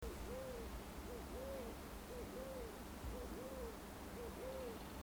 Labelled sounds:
Yellow-eyed Pigeon (Columba eversmanni)
- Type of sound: song
- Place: Muslim Cemetery, Zheltorangghy (Zhelturanga), Ile Delta, Kazakhstan
- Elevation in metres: 350
- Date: 2007-05-11 10:00
- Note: distant; different song type